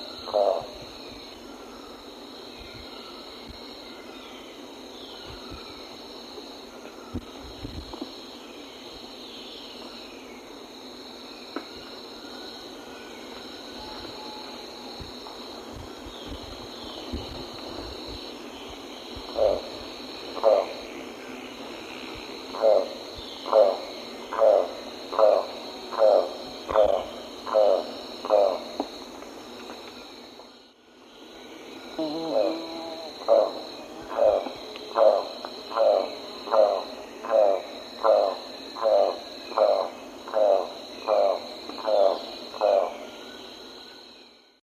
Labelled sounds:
Golden-collared Toucanet (Selenidera reinwardtii)
- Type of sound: song